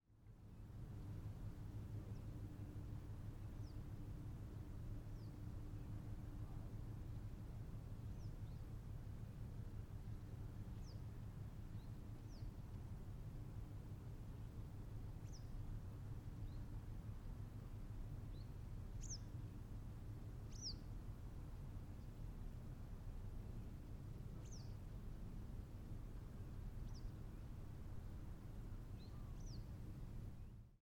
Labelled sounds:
Western Yellow Wagtail (Motacilla flava)
- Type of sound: call, flight call
- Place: Grenen, Skagen, Frederikshavn Municipality, North Denmark Region, Denmark
- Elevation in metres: 0
- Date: 2022-08-18 07:30